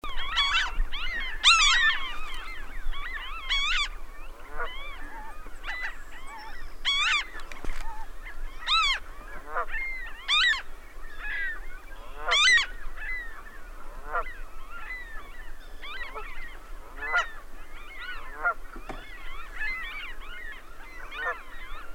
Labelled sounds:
Franklin's Gull (Leucophaeus pipixcan)
- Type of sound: Recorded on a Marantz PMD661 recorder using a Sennheiser ME66 microphone. playback-used:no